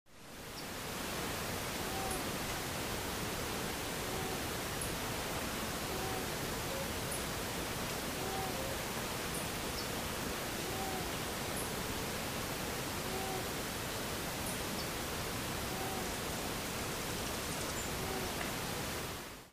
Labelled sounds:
Grey-headed Dove (Leptotila plumbeiceps)
- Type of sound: Song
- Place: Lamanai Outpost Lodge, Belize
- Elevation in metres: 20
- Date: 2011-03-30
- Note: Very soft